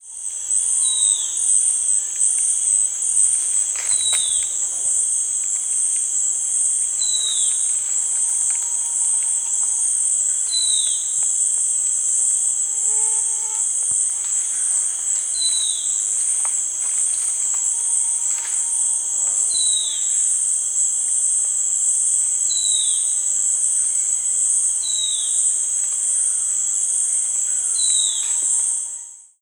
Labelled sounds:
White-plumed Antbird (Pithys albifrons)
- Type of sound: song
- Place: Novo Airão, Amazonas, Brazil
- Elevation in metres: 70
- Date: 2019-04-01 16:57
- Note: Terra firme. After a brief playback the birds (2-3) passed by, but keeping distance